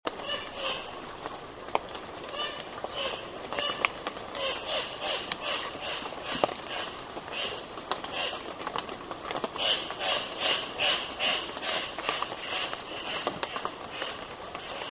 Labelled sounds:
Maroon Shining Parrot (Prosopeia tabuensis)
- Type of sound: call
- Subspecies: taviunensis
- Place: Des Voeux Peak Track, Fiji
- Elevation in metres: 750
- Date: 2015-09-16 08:30